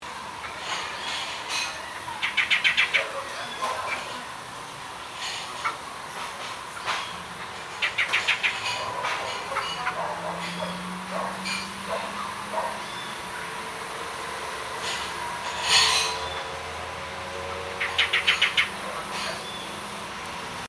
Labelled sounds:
Spot-breasted Oriole (Icterus pectoralis)
- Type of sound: call
- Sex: male
- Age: adult
- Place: Hotel Robledal, Alajuela, Costa Rica
- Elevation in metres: 850
- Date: 2020-12-04 10:30
- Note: About 3m away in hotel gardens